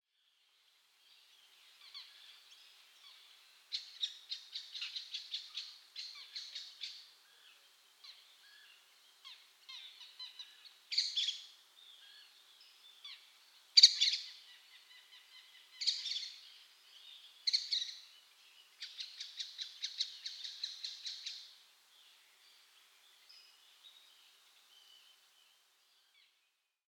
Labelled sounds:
Little Gull (Hydrocoloeus minutus)
- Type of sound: call, flight call
- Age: juvenile
- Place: Robertsfors Ö, Robertsfors Municipality, Västerbottens län, Sweden
- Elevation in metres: 0
- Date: 2022-07-14 21:30
- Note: Begging from foraging adults in flight